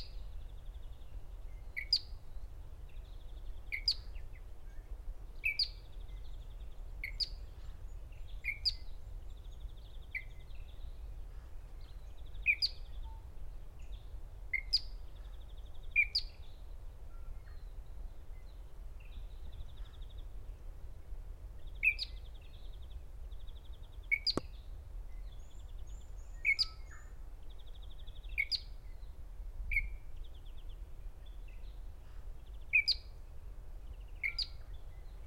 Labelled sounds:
New Zealand Fernbird (Poodytes punctatus)
- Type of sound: song